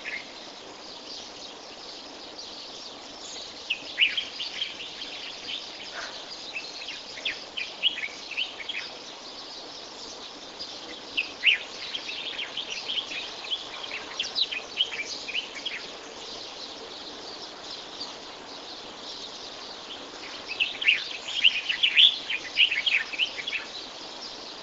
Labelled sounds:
Common Bulbul (Pycnonotus barbatus)
- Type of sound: song